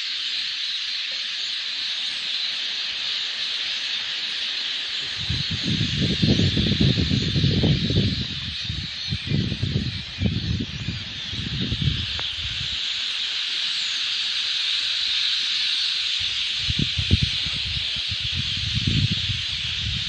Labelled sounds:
Red-billed Quelea (Quelea quelea)
- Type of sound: song